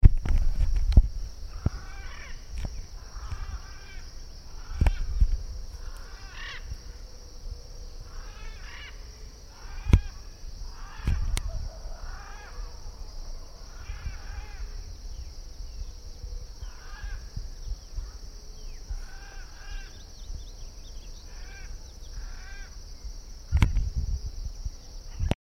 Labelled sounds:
Red-and-green Macaw (Ara chloropterus)
- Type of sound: call
- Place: Iporá, State of Goiás, Brazil
- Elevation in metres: 600
- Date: 2015-09-18 07:24